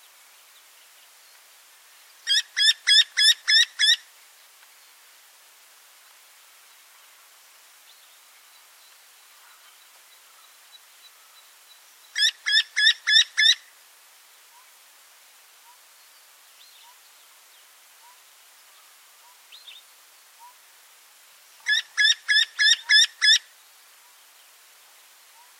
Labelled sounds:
Red-throated Wryneck (Jynx ruficollis)
- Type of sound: song